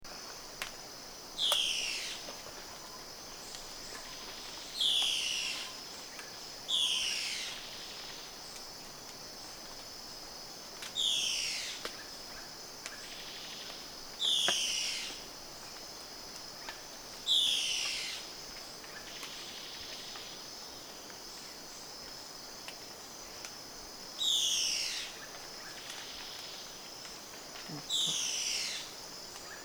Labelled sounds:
Black-spotted Bare-eye (Phlegopsis nigromaculata)
- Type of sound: alarm call
- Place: Pantiacolla, Peru
- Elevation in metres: 440
- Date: 2014-07-10 15:00